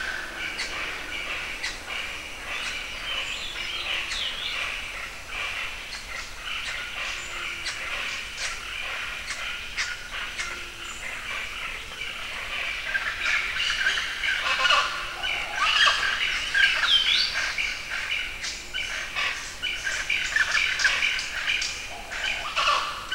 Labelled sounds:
Plain Chachalaca (Ortalis vetula)